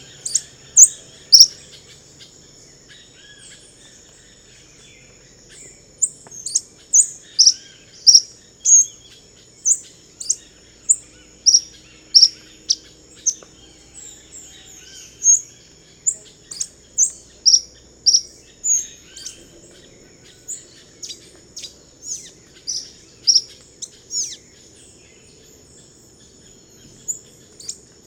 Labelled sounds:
Scaly-breasted Hummingbird (Phaeochroa cuvierii)
- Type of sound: song